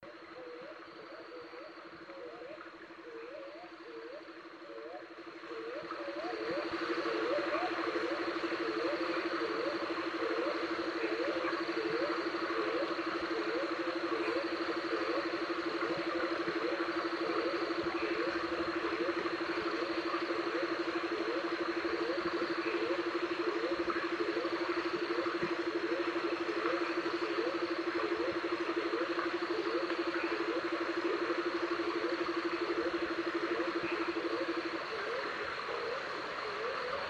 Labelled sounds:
White-fronted Scops Owl (Otus sagittatus)
- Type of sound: song
- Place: Kaeng Krachan National Park, Ban Krang, KM 15-18, Phetchaburi, Thailand
- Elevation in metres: 320
- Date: 2015-01-29 05:00